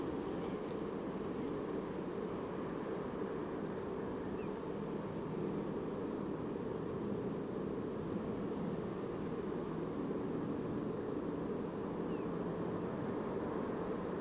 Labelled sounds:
Ruddy Turnstone (Arenaria interpres)
- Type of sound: flight call, nocturnal flight call
- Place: Chesterton, Cambridge, United Kingdom
- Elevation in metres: 10
- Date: 2018-09-22 21:41